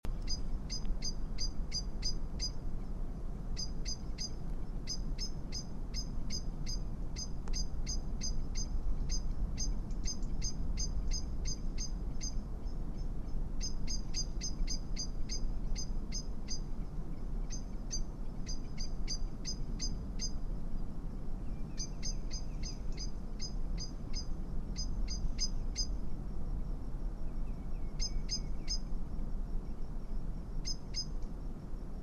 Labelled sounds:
Common Blackbird (Turdus merula)
- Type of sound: call
- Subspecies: mauritanicus
- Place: Oued Massa, Morocco
- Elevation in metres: 20
- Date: 2017-03-15 19:30